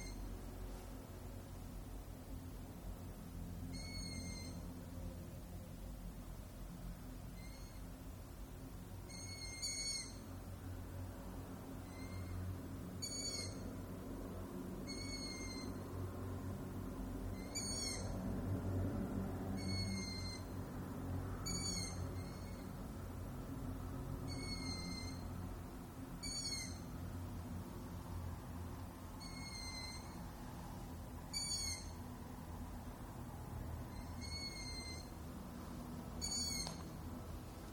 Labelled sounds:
Long-eared Owl (Asio otus)
- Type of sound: begging call